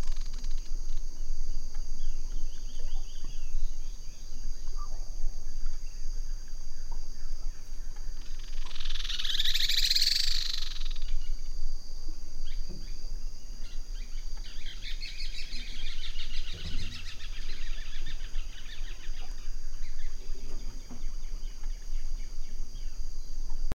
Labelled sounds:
Yellow-chinned Spinetail (Certhiaxis cinnamomeus)
- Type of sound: song